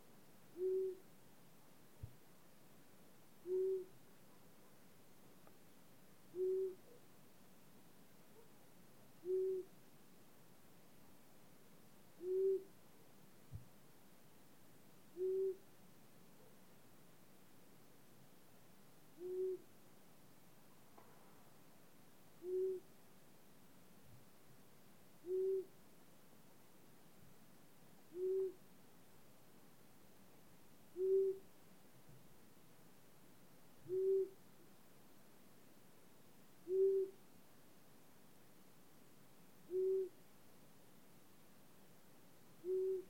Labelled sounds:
Long-eared Owl (Asio otus)
- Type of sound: song